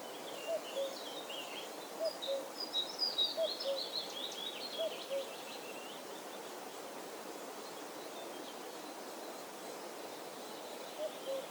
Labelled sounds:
Eurasian Blackcap (Sylvia atricapilla)